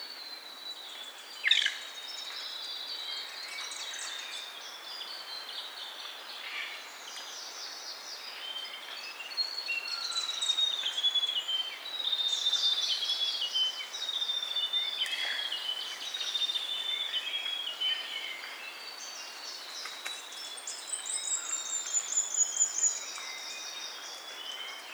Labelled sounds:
Grey Gerygone (Gerygone igata)
- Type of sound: song